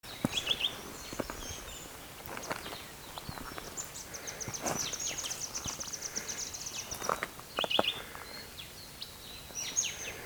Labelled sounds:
Velvet-fronted Nuthatch (Sitta frontalis)
- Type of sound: call
- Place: Tatkon, Yamethin, Naypyidaw Union Territory, Myanmar
- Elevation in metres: 440
- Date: 2015-10-28 08:00